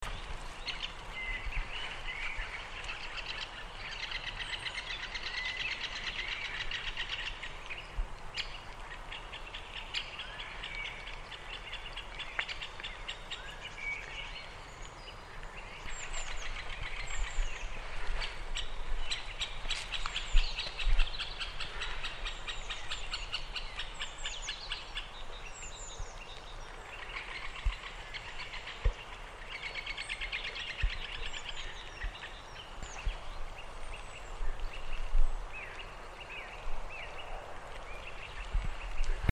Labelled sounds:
Great Spotted Woodpecker (Dendrocopos major)
- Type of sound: alarm call
- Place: Königstuhl Heidelberg, Germany
- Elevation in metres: 550
- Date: 2016-03-27 11:30